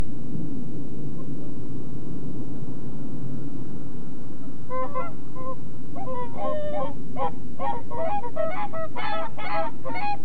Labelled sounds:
Whooper Swan (Cygnus cygnus)
- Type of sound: call
- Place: Tacumshane, Wexford, County Wexford, Ireland
- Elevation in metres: 0
- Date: 2022-01-16 07:30